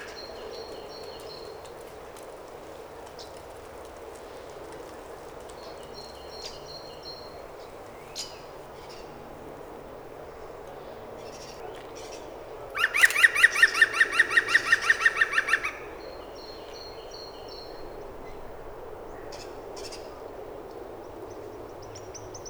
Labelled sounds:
European Green Woodpecker (Picus viridis)
- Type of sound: song